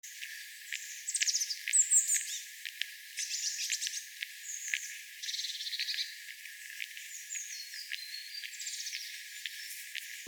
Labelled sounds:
Eurasian Blue Tit (Cyanistes caeruleus)
- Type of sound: call
- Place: Kiten, Primorsko, Burgas, Bulgaria
- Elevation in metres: 10
- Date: 2016-07-14 09:00